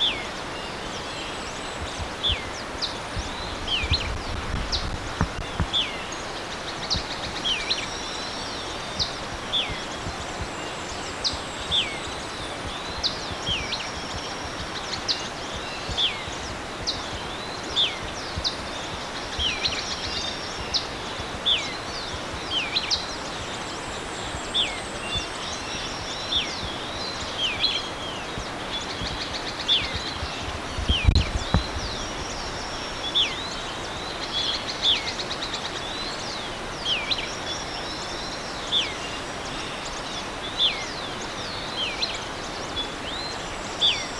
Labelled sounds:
Euler's Flycatcher (Lathrotriccus euleri)
- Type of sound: dawnsong